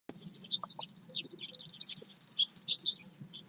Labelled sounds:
Common Grasshopper Warbler (Locustella naevia)
- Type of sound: subsong
- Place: Oder-Spree (near Tauche), Brandenburg, Germany
- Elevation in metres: 60
- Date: 2015-08-08 05:30